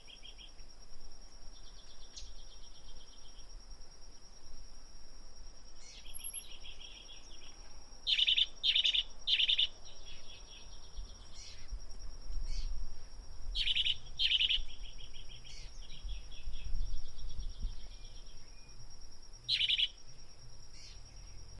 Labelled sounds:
Woodpecker Finch (Camarhynchus pallidus)
- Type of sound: song